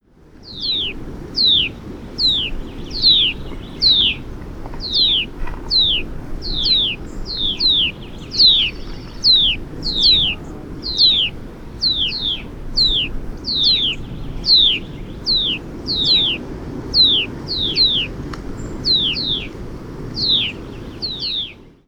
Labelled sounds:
Hutton's Vireo (Vireo huttoni)
- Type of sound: song
- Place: Atascadero, California, Cerro Alto Campground, United States
- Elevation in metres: 320
- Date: 2013-03-17 09:25
- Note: Hutton's Vireo again? with a little burr in it's voice? A pair singing